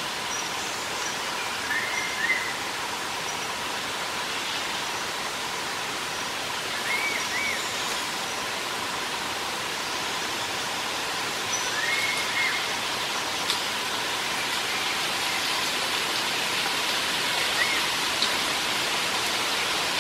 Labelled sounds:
Crested Serpent Eagle (Spilornis cheela)
- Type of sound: call